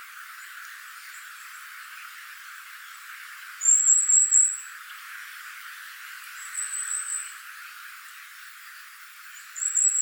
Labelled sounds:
Goldcrest (Regulus regulus)
- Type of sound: call